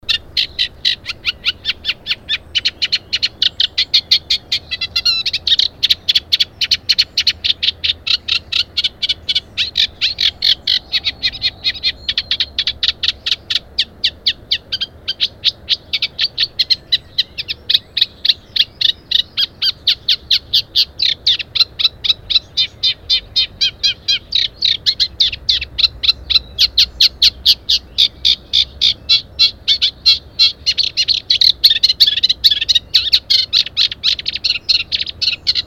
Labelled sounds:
Eurasian Reed Warbler (Acrocephalus scirpaceus)
- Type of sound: song
- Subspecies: scirpaceus
- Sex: male
- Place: Houghton Regis, Central Bedfordshire, England, United Kingdom
- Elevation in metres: 130
- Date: 1998-05-11 05:45
- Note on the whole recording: Reed warbler singing ... parabolic ... no filtering